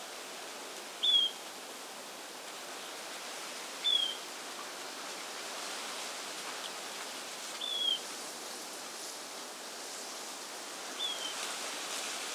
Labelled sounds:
European Golden Plover (Pluvialis apricaria)
- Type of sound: call, flight call, nocturnal flight call
- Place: Knott End-on-Sea, Fylde, Lancashire, England, United Kingdom
- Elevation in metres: 0
- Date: 2020-09-19 03:41